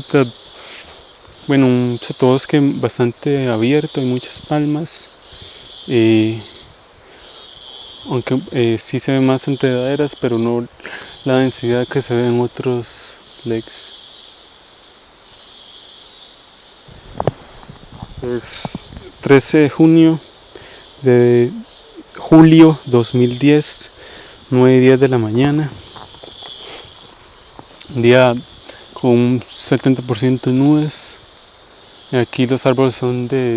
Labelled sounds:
Long-billed Hermit (Phaethornis longirostris)
- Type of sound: song